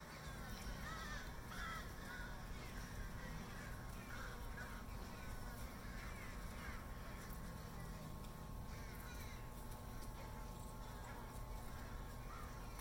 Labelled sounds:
American Crow (Corvus brachyrhynchos)
- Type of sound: Sounds at the night roost, begging call, call
- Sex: female, male
- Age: adult, juvenile
- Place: Allegheny River Trail, City of Pittsburgh, Allegheny County, Pennsylvania, United States
- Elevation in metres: 220
- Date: 2021-02-08 19:40
- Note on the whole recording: Winter crow flock in Pittsburgh PA roosting in trees along the Allegheny River. Total at this site is 8,000. About 1,000 within reach of microphone. Cawing, murmuring, begging, almost conversational. All sounds on recording are made by crows (not humans)